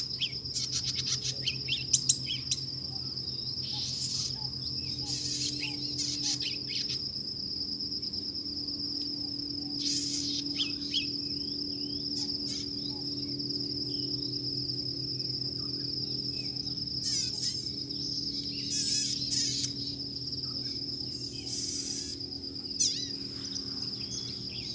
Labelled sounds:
Golden-headed Cisticola (Cisticola exilis)
- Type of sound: song